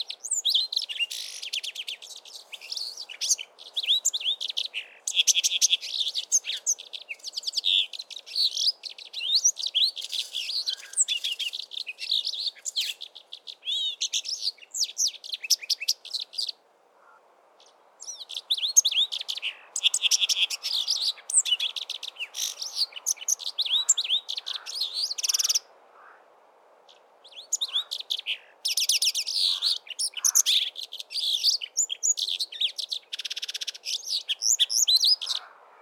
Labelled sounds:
Brimstone Canary (Crithagra sulphurata)
- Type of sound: song